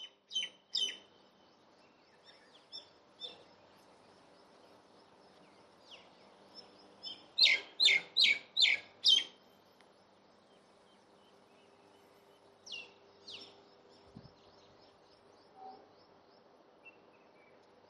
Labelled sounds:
Common Myna (Acridotheres tristis)
- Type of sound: alarm call, call
- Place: BTPS-DEEPNAGAR-500 MW TURBINE/400KV YARD ROAD:, India
- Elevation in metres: 200
- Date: 2016-08-19 07:05